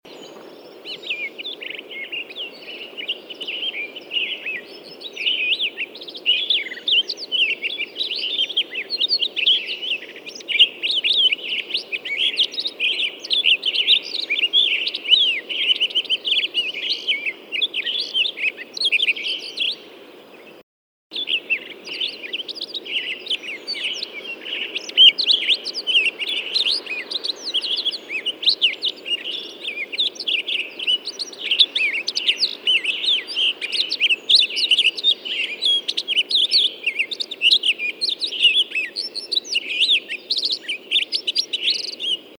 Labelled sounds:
Townsend's Solitaire (Myadestes townsendi)
- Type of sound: song
- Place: Big Reservior, Placer County, California, United States
- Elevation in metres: 1300
- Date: 2016-06-17 05:10